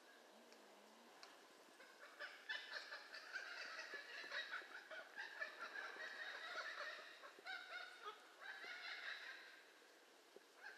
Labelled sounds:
Thick-billed Parrot (Rhynchopsitta pachyrhyncha)
- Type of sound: call